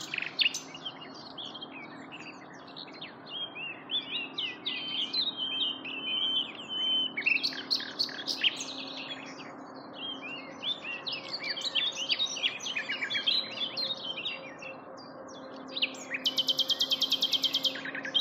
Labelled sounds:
Common Nightingale (Luscinia megarhynchos)
- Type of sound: song